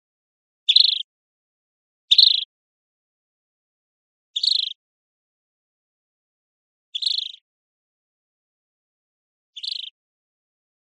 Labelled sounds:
Alpine Accentor (Prunella collaris)
- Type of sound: flight call
- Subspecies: collaris
- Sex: male
- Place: Vysoké Tatry, Poprad, Prešovský kraj, Slovakia
- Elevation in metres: 1800
- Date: 2017-05-08 14:00